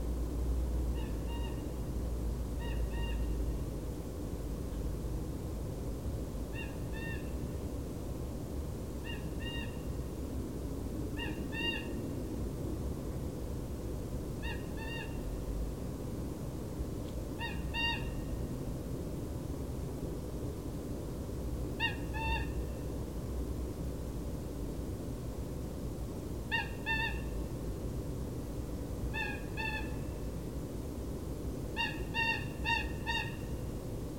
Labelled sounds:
Eurasian Coot (Fulica atra)
- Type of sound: flight call